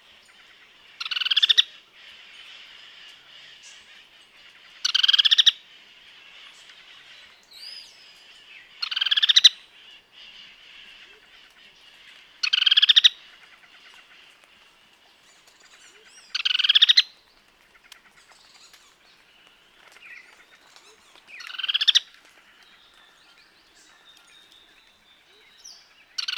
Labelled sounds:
Blackish-headed Spinetail (Synallaxis tithys)
- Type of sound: song